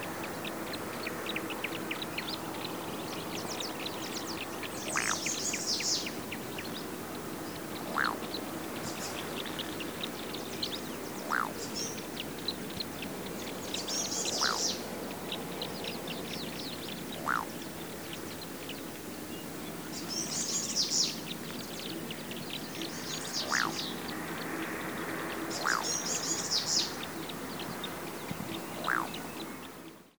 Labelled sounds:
Croaking Ground Dove (Columbina cruziana)
- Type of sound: song